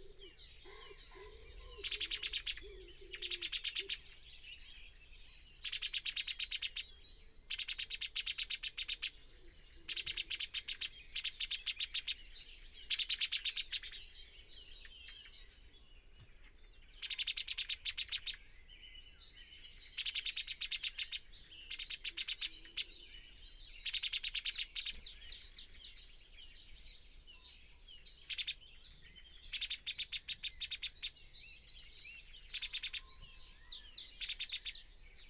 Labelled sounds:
Common Blackbird (Turdus merula)